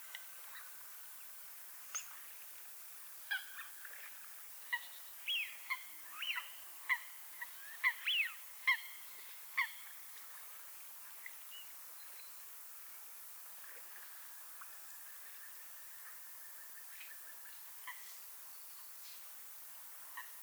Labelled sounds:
Eurasian Wigeon (Mareca penelope)
- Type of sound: call